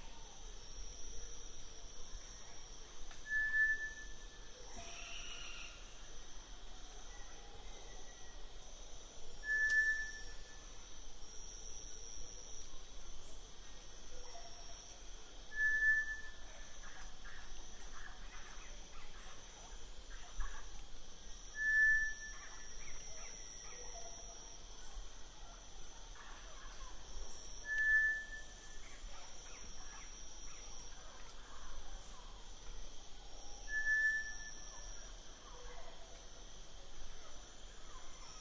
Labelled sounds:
Bartlett's Tinamou (Crypturellus bartletti)
- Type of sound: song